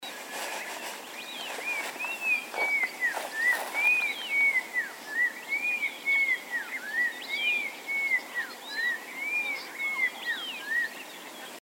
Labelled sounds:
Black-crowned Tchagra (Tchagra senegalus)
- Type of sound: song
- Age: adult
- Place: Marloth Park, Mpumalanga, South Africa
- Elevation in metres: 240
- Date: 2018-11-19 05:30